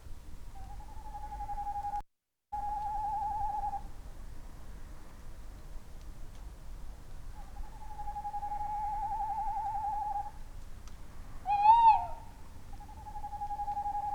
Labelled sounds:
Tawny Owl (Strix aluco)